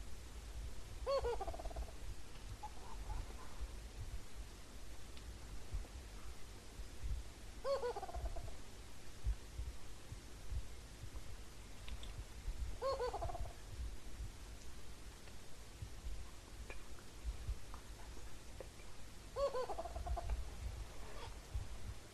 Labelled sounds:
Jocotoco Antpitta (Grallaria ridgelyi)